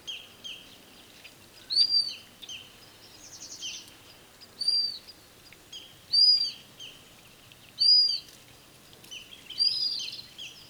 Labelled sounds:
Short-billed Gull (Larus brachyrhynchus)
- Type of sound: begging call